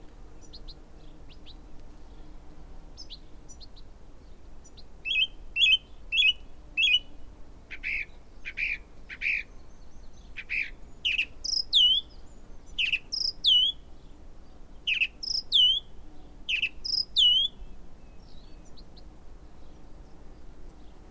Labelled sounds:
Song Thrush (Turdus philomelos)
- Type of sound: song
- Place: Inishbofin, County Galway, Ireland
- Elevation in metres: 30
- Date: 2017-05-28 20:00
- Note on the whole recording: During the winter of 2016-2017 a Greenshank wintered on the island of Inishbofin, west of County Galway. During March, I noticed that one Song Thrush on the island had incorporated Greenshank flight calls into its repertoire. At the time, I tried but failed to get a good recording of the Song Thrush impersonating the Greenshank. By early April my luck changed because I inadvertently recorded the impersonation in the background of a Wheatear recording [XC363484]. Time stamps on the latter recording pinpoint the impersonation in three places. By May, it was obvious that the impersonation had spread among several Song Thrushes (at least ten have incorporated the Greenshank impersonation). Moreover, I have heard the same copy from a Blackbird (once) and a Robin (once). On this recording, copies of Greenshank flight call are at 0:46, 1:52, 2:20, 3:12, 3:59, 4:23, 4:58 and 5:10. As a fortunate accompaniment, a Starling starts vocalising from about the fourth minute onwards and it adds impersonations of other species. For example, Herring Gull at 4:12, 5:04, and 5:16; Lapwing at 4:44, 4:51 and 5:18; Curlew at 5:12 and 5:23. Goldfinch calls are at the very start and end of the clip. Interestingly, I have not heard a Starling copy the Song Thrush's impersonation of Greenshank, despite most of the island's population now indulging in the mimicry! Recordings of another (or possibly two different birds) Song Thrush on Inishbofin also imitating a Greenshank are here: XC373276, XC373277